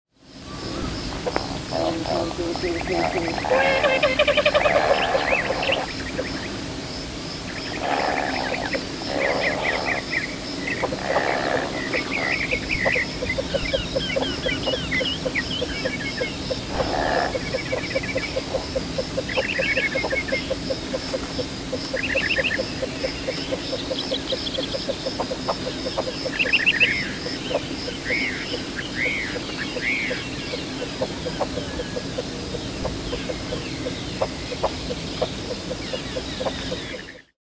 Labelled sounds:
Lesser Nighthawk (Chordeiles acutipennis)
- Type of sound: call, flight call
- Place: Proctor Valley Rd, San Diego County, California, United States
- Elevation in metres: 170
- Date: 2020-06-30 05:13
- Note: various calls from at least two Lesser Nighthawks including the growling, three present nearby, part of recording XC574268, some flight